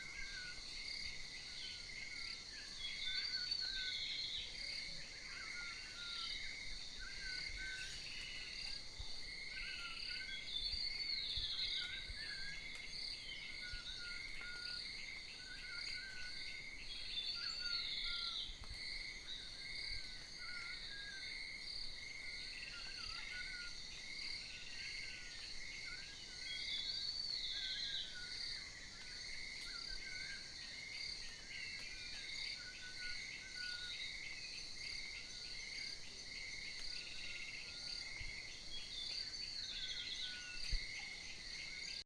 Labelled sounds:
Short-tailed Akalat (Sheppardia poensis)
- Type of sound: song